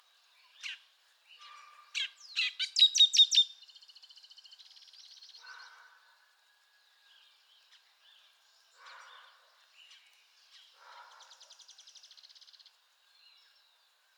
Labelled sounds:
White-throated Towhee (Melozone albicollis)
- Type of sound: song
- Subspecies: albicollis
- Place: Oaxaca, San Augustin Etla, terreno de Golf, Mexico
- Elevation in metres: 1700
- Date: 2022-09-09 07:18